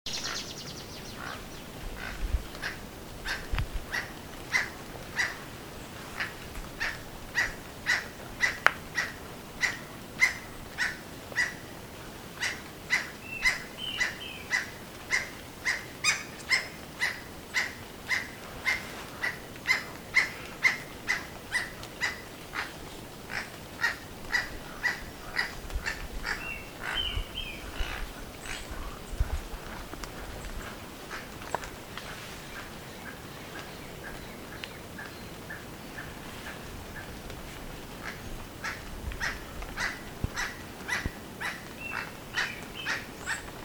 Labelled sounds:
Ochre-breasted Brushfinch (Atlapetes semirufus)
- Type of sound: song
- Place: Municipio El Calvario (Meta), Colombia
- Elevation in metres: 2100
- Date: 2012-03-03 08:52